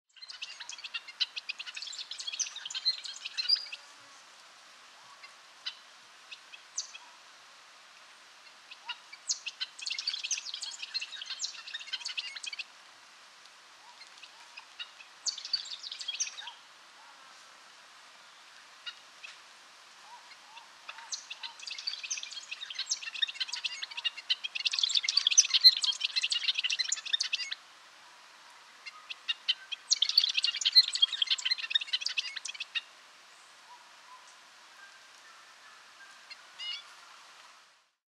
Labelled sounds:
Golden-rumped Euphonia (Chlorophonia cyanocephala)
- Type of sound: song
- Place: Santa Laura pass, Salta, Argentina
- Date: 2013-10-16 10:00